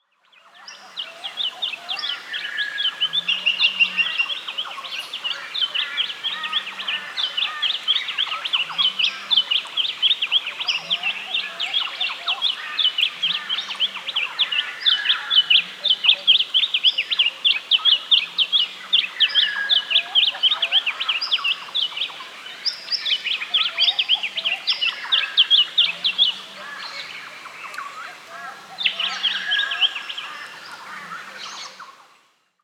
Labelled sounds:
Lemon-bellied Flyrobin (Microeca flavigaster)
- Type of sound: song
- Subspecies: flavissima
- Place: Mango Lagoon, Oyala-Thumotang NP, Queensland, Australia
- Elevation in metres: 80
- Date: 2018-08-30 09:00
- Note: Long, repetitive song